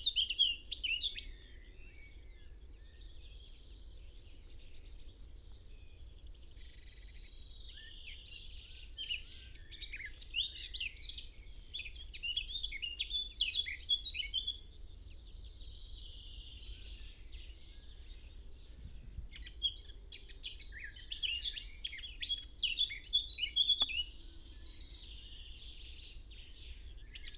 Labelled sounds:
Eurasian Blackcap (Sylvia atricapilla)
- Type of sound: song